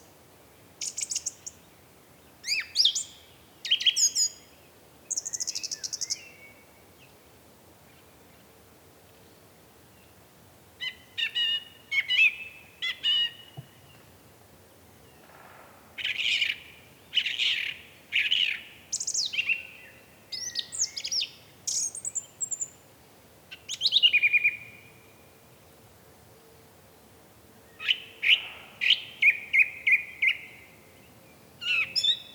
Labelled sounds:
Song Thrush (Turdus philomelos)
- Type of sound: song